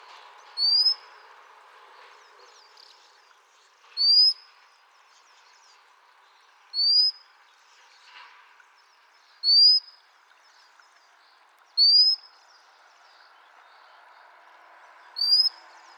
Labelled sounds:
White-capped Redstart (Phoenicurus leucocephalus)
- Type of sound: call
- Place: Diqing Tibetan Autonomous Prefecture, Meilixue Shan, Yunnan, China
- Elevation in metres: 3400
- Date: 2014-05-31 09:30